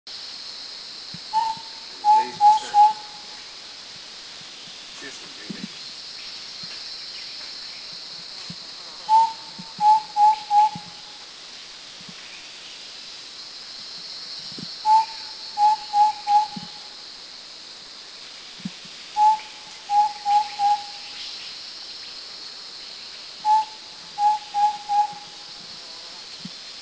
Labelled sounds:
Fluffy-backed Tit-Babbler (Macronus ptilosus)
- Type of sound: song
- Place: Trail to Krung Ching Waterfall, Khao Luang National Park, Thailand
- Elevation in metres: 300
- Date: 2009-12-28 09:30